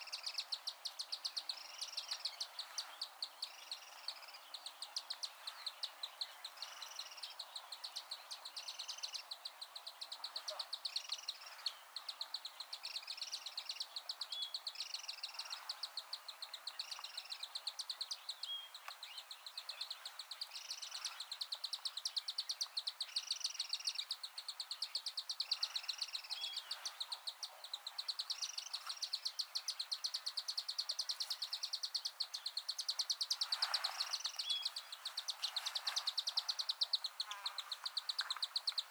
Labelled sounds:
Tawny Tit-Spinetail (Sylviorthorhynchus yanacensis)